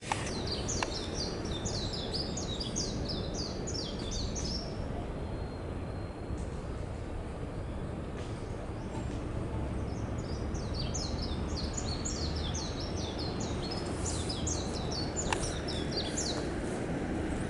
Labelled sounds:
Warbling White-eye (Zosterops japonicus)
- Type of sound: song
- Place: Kōtō-ku, Tōkyō-to, Japan
- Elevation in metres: 10
- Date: 2018-05-01 07:30
- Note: Pardon my posting every sound i've recorded but i really would like to be sure about those (and learn something on the go) This is to my mind a Japanese White-eye, or actually two i think... am i correct in thinking that? Story of this holiday: most of the heard birds i didn't see...dense foliage and my lack of experience are to blame for that. Hope to hear from you again thanks in advance, Gerben